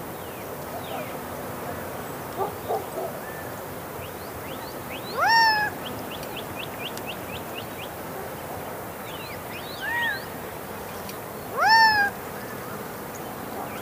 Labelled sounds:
Gambel's Quail (Callipepla gambelii)
- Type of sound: call